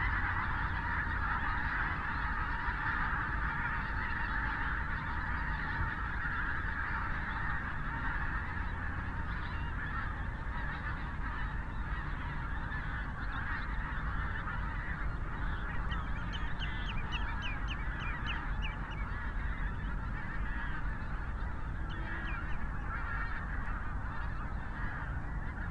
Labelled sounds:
Pink-footed Goose (Anser brachyrhynchus)